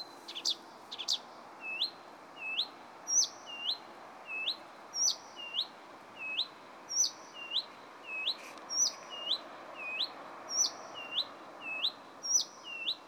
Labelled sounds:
Blyth's Reed Warbler (Acrocephalus dumetorum)
- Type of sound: song